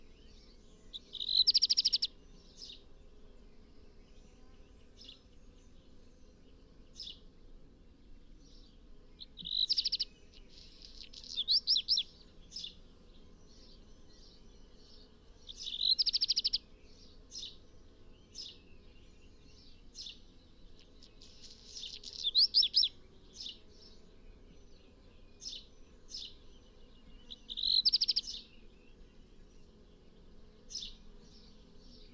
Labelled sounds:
Black Redstart (Phoenicurus ochruros)
- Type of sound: alarm call, song
- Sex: male
- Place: Arboussols, Pyrénées-Orientales, Occitanie, France
- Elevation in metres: 600
- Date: 2017-05-26 07:24
- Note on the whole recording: Tascam DR05 - Wildtronics parabole. During a bird training for AFB (French Agency for Biodiversity - Agence française pour la biodiversité)